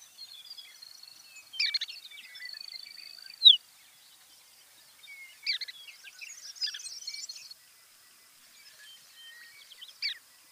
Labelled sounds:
Chestnut-collared Longspur (Calcarius ornatus)